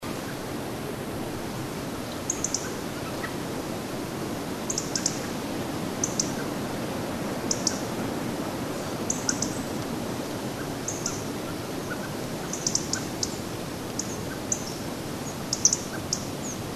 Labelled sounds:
European Robin (Erithacus rubecula)
- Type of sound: call
- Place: Frederiksdal, Denmark
- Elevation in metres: 2
- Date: 1983-01-01
- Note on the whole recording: Id has been questioned (forum 5 Jan 2011). Perhaps most of the calls are from an unseen Robin. I leave the recording in, and if no match is down-loaded over the next few years, I will accept that most is a Robin call